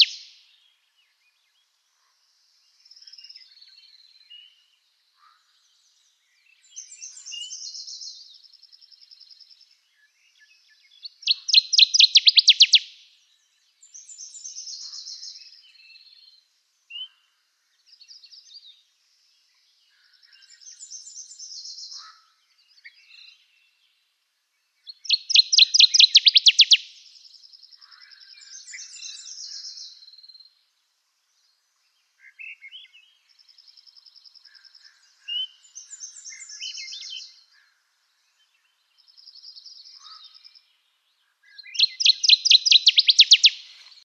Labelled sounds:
Northern Waterthrush (Parkesia noveboracensis)
- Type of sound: song